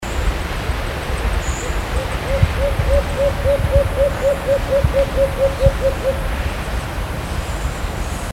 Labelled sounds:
Yellow-bibbed Fruit Dove (Ptilinopus solomonensis)
- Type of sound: song
- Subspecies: solomonensis
- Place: Tawaitara 3 km E Kirakira, Makira, Solomon Islands
- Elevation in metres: 20
- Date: 2006-11-23 17:05
- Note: Not seen. Tape ref. A 268